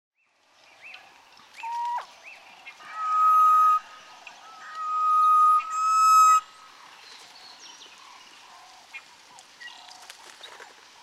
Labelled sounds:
Grey-headed Bushshrike (Malaconotus blanchoti)